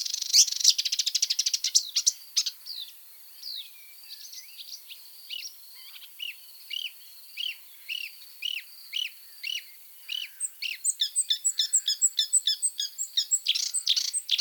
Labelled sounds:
Marsh Warbler (Acrocephalus palustris)
- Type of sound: song